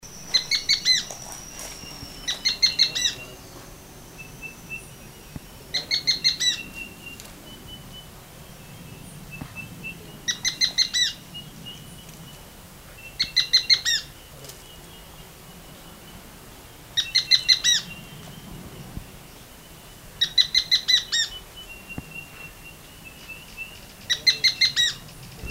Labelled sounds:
Rusty-headed Spinetail (Synallaxis fuscorufa)
- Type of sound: song
- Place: San Lorenzo, Sierra Nevada de Santa Marta, Colombia
- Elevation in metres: 2400
- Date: 2015-03-26 08:00